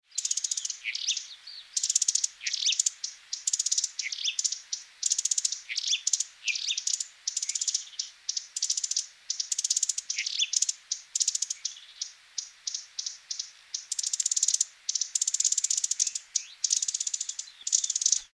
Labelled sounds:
Neddicky (Cisticola fulvicapilla)
- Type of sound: call
- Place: Samala Camp, Manu Gate North Luangwa NP, Northern Province, Zambia
- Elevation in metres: 1200
- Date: 2021-03-07 00:00